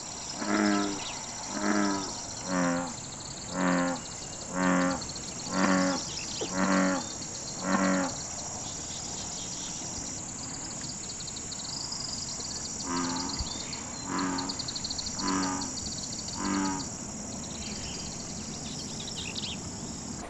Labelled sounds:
Tropical Kingbird (Tyrannus melancholicus)
- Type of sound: call